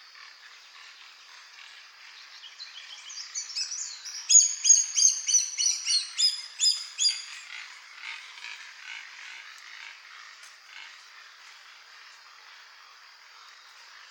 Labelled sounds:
Common Black Hawk (Buteogallus anthracinus)
- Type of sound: song